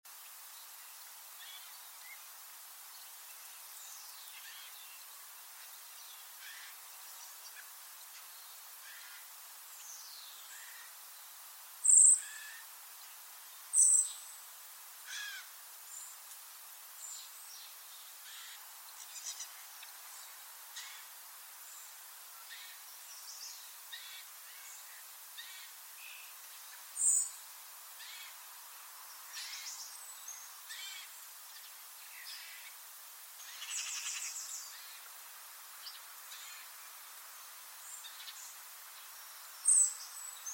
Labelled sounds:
Eurasian Jay (Garrulus glandarius)
- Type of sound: call
- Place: Colina do Sagrado Coração de Jesus, São Vicente (near Braga), Braga, Braga, Portugal
- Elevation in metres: 220
- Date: 2021-09-10 09:22